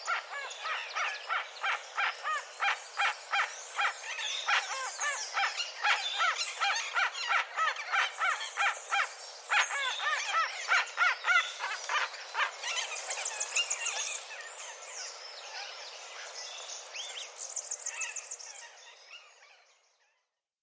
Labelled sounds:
Dusky-legged Guan (Penelope obscura)
- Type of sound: call
- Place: Itatiaia NP, Tres Picos trail, RJ, Brazil
- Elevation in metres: 1600
- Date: 2015-10-07 06:00